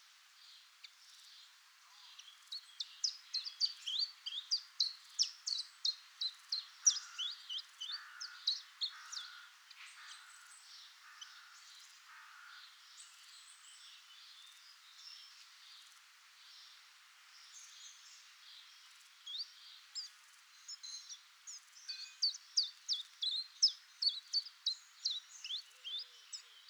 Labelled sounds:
Common Chiffchaff (Phylloscopus collybita)
- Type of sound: subsong